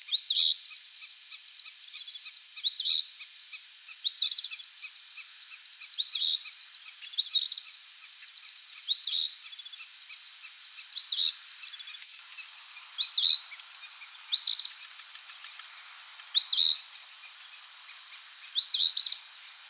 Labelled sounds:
Eastern Phoebe (Sayornis phoebe)
- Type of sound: call
- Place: Jackson Nature Park, Wilson, Texas, United States
- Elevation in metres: 130
- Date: 2012-10-28 21:30
- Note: high pass filtered to remove road noise